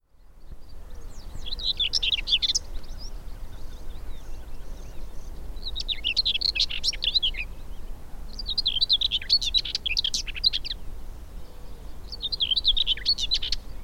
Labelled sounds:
Common Whitethroat (Curruca communis)
- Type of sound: song
- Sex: male
- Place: Ireland (near Groomsport), Ards and North Down, Northern Ireland, United Kingdom
- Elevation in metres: 20
- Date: 2021-05-13 07:00
- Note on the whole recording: Song and calls from a male Whitethroat on breeding territory. This male had a mate. She was secretive but appeared a couple of times; always well hidden. On the second occasion when the female appeared, the male spotted her and went into an ecstatic state - flying to where she was, singing (initially) in a louder voice and puffing out his white throat even more. The really interesting change in his behaviour was his song - he broke from his usual short burst and went off into a long ramble [0:38 until 0:54] that contains notes I have not heard before from a singing Whitethroat, such as a Wren-like trill at 0:41. Her effect on him was potent! Although I did not manage to record the trademark alarm call of the species ('charrr' - reminiscent of the begging call of a juvenile Starling, an example is at XC256106), I did record another alarm note. To my ears this sounds like a repeated 'wick, wick, wick.' You can hear this from 0:57 to the end. At 0:55 you can hear Jackdaws. The sequence of events was as follows: the Whitethroat (singing in a low sycamore tree) overheard the Jackdaws and, assuming they had some reason to alarm, shot out of the tree and hid in brambles. It called from the brambles for about the next two minutes. Also on the clip, you can hear Sedge Warbler, such as at 0:22 for the next four seconds. A passing Black-headed Gull calls at 1:04